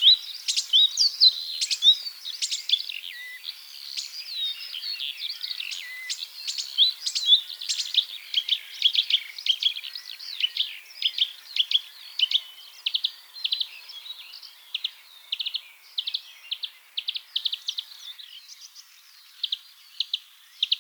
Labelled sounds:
Marsh Warbler (Acrocephalus palustris)